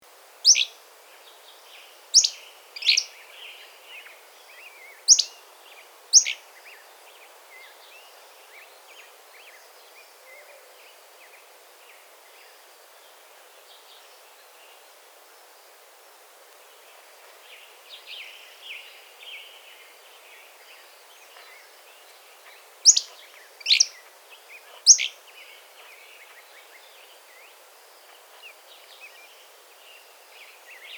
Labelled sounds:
Hammond's Flycatcher (Empidonax hammondii)
- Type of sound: song
- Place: Lewis Creek Trailhead, Custer Co., Colorado, United States
- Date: 2008-06-05 06:10